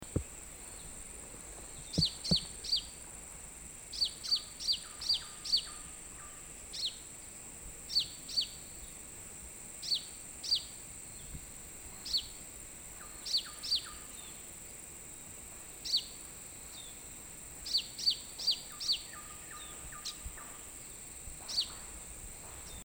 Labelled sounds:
Brown-throated Sunbird (Anthreptes malacensis)
- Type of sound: call
- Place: Kinabatangan District (near Kinabatangan), Bahagian Sandakan, Sabah, Malaysia
- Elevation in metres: 20
- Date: 2022-05-24 07:30